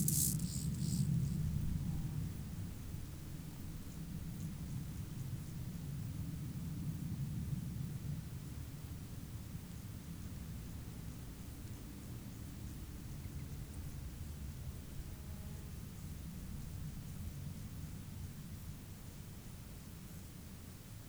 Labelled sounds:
Chorthippus mollis
- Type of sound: calling song